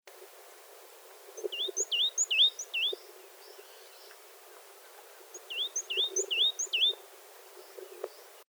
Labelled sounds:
White-naped Tit (Machlolophus nuchalis)
- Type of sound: song
- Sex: male
- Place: 47km west of Bhuj, Kutch, Gujarat, India
- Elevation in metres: 180
- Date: 2013-01-29 08:00
- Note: In open thorn forest